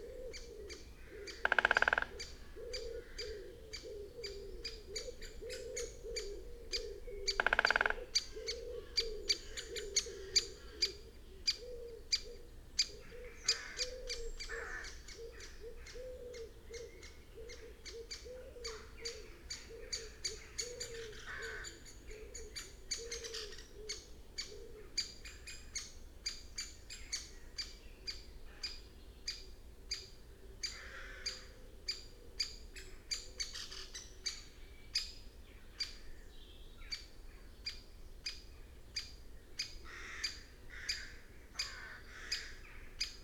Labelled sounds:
Great Spotted Woodpecker (Dendrocopos major)